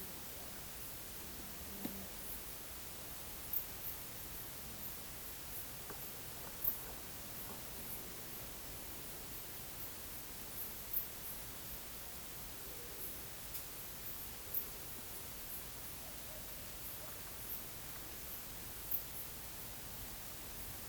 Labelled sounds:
Tawny Owl (Strix aluco)
- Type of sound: song